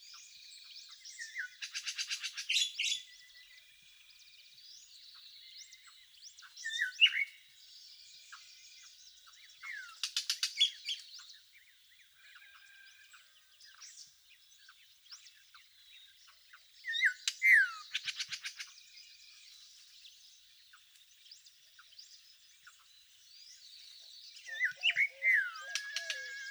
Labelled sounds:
Blue Mockingbird (Melanotis caerulescens)
- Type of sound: song